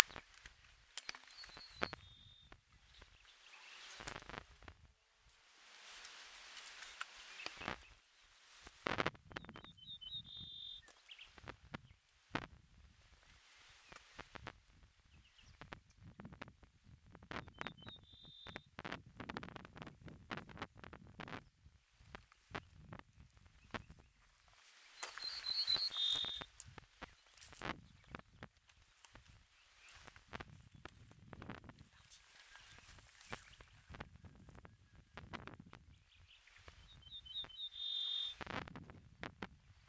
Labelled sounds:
Ortolan Bunting (Emberiza hortulana)
- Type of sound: song
- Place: Saint-Jean-de-Minervois, Hérault, Occitanie, France
- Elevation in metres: 280
- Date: 2021-05-29 17:00